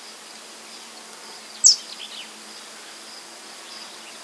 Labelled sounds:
Verdin (Auriparus flaviceps)
- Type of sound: call
- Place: Pintail Slough, Havasu NWR, Mohave County, Arizona, United States
- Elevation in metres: 140
- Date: 2014-07-29 08:50